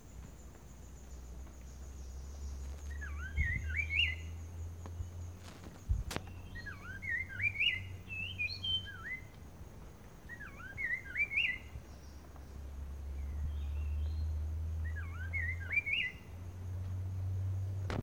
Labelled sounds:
Grey-breasted Wood Wren (Henicorhina leucophrys)
- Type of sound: song